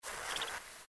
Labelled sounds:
Snow Bunting (Plectrophenax nivalis)
- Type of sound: flight call
- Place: Krowie Bagno, Poland
- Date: 2010-02-06 15:00